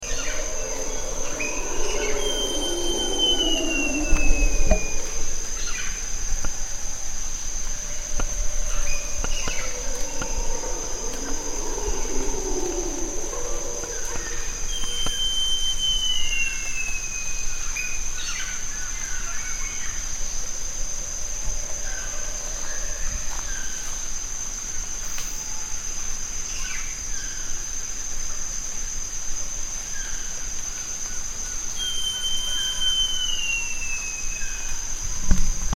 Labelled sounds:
Great Jacamar (Jacamerops aureus)
- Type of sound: song
- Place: Pipeline Road, Colon, Panama
- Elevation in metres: 100
- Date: 2012-01-23 8:15
- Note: 3 phrases, natural intervals